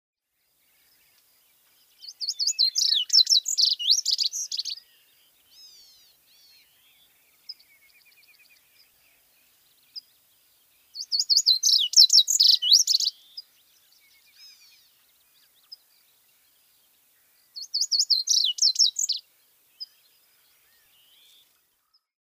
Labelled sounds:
Lazuli Bunting (Passerina amoena)
- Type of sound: song
- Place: Proctor Valley Rd, San Diego County, California, United States
- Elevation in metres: 170
- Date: 2020-05-14 06:50